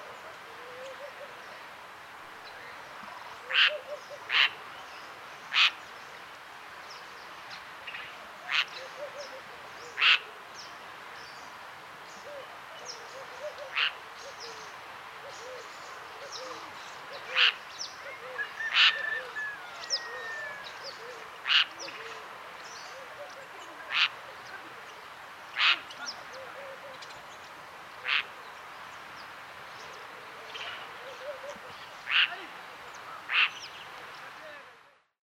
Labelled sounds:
Eurasian Hoopoe (Upupa epops)
- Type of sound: call